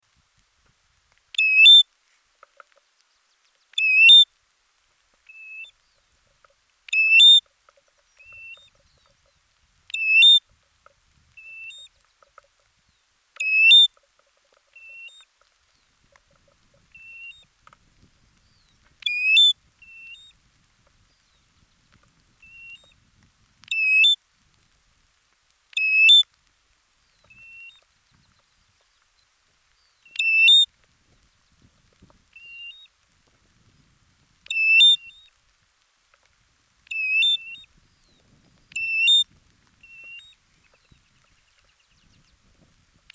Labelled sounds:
American Golden Plover (Pluvialis dominica)
- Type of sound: call
- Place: Denali Highway MP13-41, Valdez-Cordova County (near Delta Junction), Alaska, United States
- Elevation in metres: 850
- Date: 2015-06-08 08:04
- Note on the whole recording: A pair calling to each other